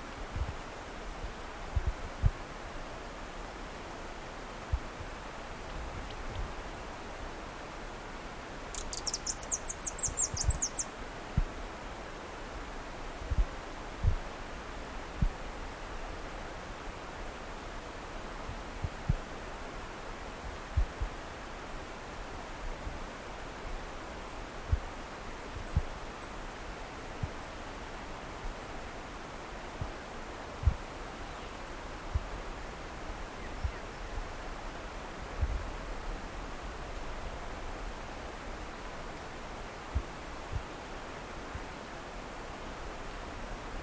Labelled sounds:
Tyrian Metaltail (Metallura tyrianthina)
- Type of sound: song